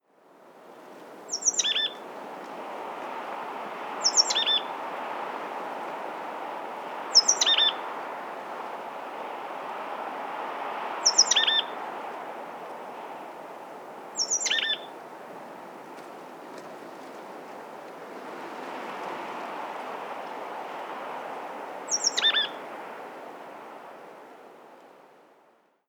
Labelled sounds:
Oak Titmouse (Baeolophus inornatus)
- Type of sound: song
- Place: Joshua Tree National Park, (Hidden Valley), California, United States
- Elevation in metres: 1300
- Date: 2017-02-17 7:16